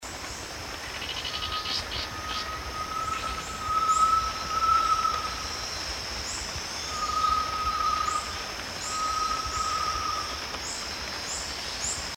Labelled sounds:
Great Tinamou (Tinamus major)
- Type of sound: song
- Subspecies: latifrons
- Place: Pichincha: Río Guaycuyacu, Ecuador
- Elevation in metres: 510
- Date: 2015-02-15 06:25
- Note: Orchard in wet forest